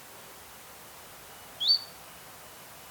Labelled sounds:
Common Chiffchaff (Phylloscopus collybita)
- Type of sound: call
- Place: Molveno, Provincia di Trento, Trentino-Alto Adige, Italy
- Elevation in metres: 850
- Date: 2019-09-13 06:30
- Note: common chaffinch perhaps?